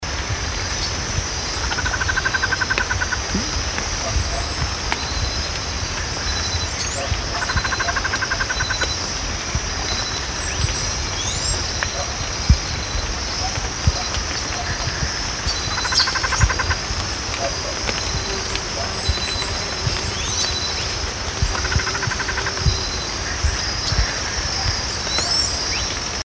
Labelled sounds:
Dusky Spinetail (Synallaxis moesta)
- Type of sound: song
- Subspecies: brunneicaudalis
- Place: Zamora-Chinchipe: 'Cabañas Yankuam' 2 km S Las Orchideas, Nangaritza Valley, Ecuador
- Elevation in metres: 890
- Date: 2007-03-31 18:35